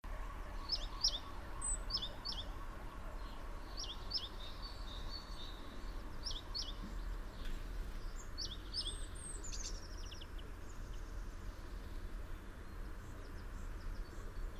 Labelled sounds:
Great Tit (Parus major)
- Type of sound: call
- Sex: male
- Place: Warszawa (near Warsaw), Warszawa, Masovian Voivodeship, Poland
- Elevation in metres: 80
- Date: 2012-03-01 13:00
- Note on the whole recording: "Eastern" type wintering only in Poland similar to: XC132560